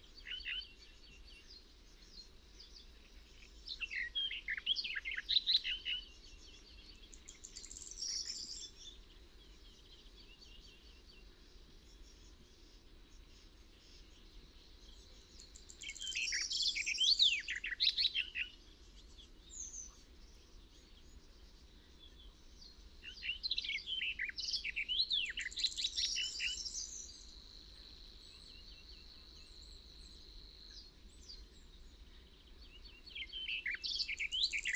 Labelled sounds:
Barred Warbler (Curruca nisoria)
- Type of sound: song